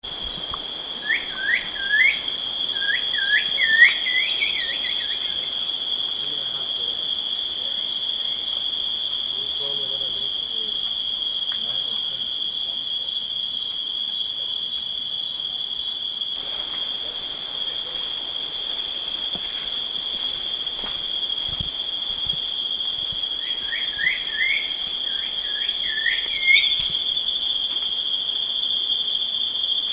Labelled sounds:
Northern Barred Woodcreeper (Dendrocolaptes sanctithomae)
- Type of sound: song
- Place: Las Heliconias Lodge, Volcan Tenorio, Alajuela, Costa Rica
- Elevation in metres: 550
- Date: 2014-01-12 16:30